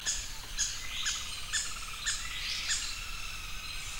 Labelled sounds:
Sepia-capped Flycatcher (Leptopogon amaurocephalus)